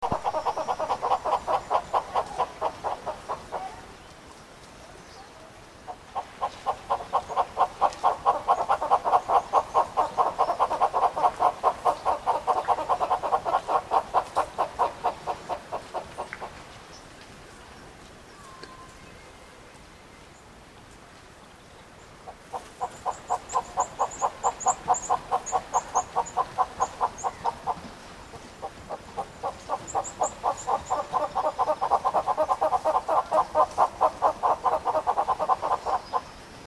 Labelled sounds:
Von der Decken's Hornbill (Tockus deckeni)
- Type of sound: call, song
- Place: American Campsite, Langano, Ethiopia
- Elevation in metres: 1666
- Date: 2010-02-27
- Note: Male and female calling together